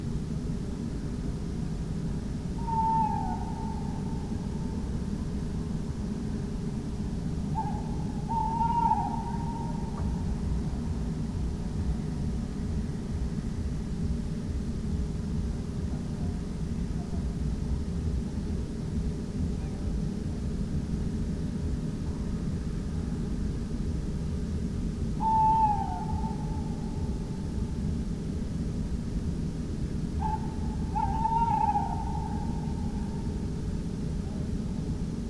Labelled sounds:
Tawny Owl (Strix aluco)
- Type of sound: song
- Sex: male
- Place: Nationalparkzentrum Wattenmeer (near Cuxhaven), Niedersachsen, Germany
- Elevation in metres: 10
- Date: 2024-04-21 23:00